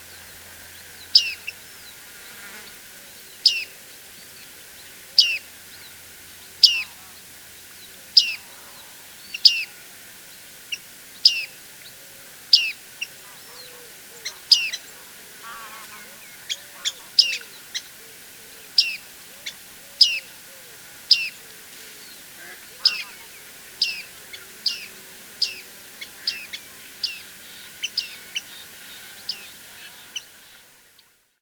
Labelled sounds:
Bearded Reedling (Panurus biarmicus)